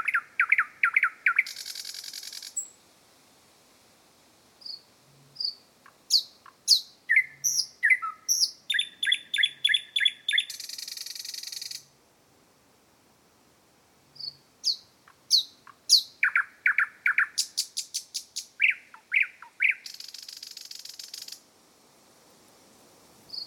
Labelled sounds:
Thrush Nightingale (Luscinia luscinia)
- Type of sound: song